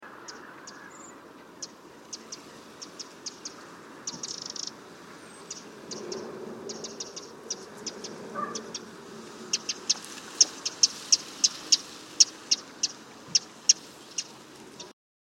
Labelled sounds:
Eurasian Wren (Troglodytes troglodytes)
- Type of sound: call
- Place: Lapeyrouse, Ain, Auvergne-Rhône-Alpes, France
- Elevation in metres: 280
- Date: 2020-01-11 09:00
- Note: Prise faite en bord d'étang. Peut-être un héron?